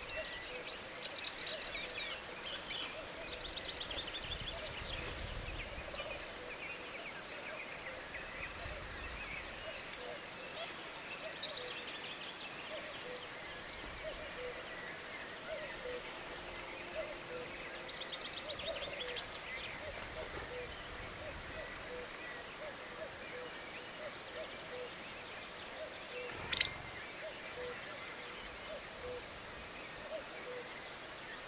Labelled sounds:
White Wagtail (Motacilla alba)